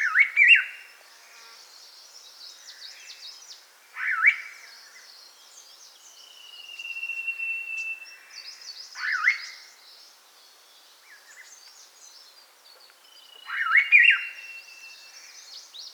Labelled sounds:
Silver-eared Laughingthrush (Trochalopteron melanostigma)
- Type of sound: song